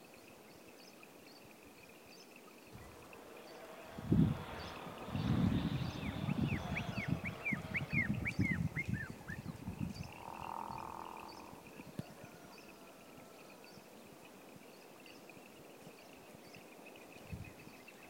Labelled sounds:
Jameson's Snipe (Gallinago jamesoni)